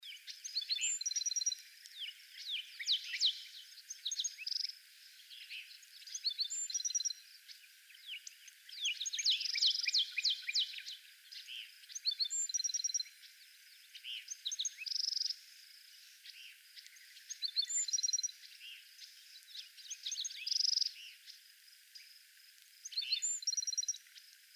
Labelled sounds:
Black-throated Sparrow (Amphispiza bilineata)
- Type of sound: song
- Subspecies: deserticola
- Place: Portal, Arizona, United States
- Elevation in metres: 1400
- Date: 2012-07-09 18:54
- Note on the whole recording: several background birds I can't quite make out